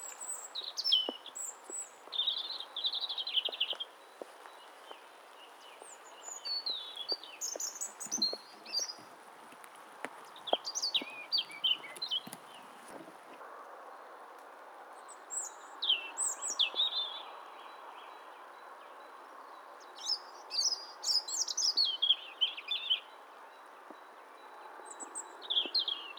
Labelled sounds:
European Robin (Erithacus rubecula)
- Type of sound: song